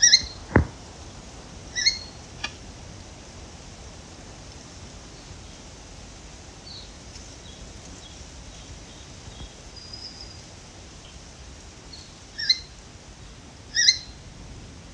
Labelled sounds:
Shikra (Accipiter badius)
- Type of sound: call